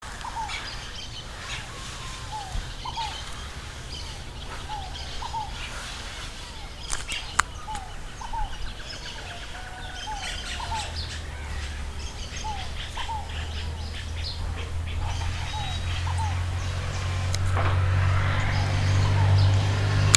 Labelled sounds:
Scaled Dove (Columbina squammata)
- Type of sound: song
- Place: Arenópolis, Goiás, Brazil
- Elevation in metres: 420
- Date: 2020-12-02 07:48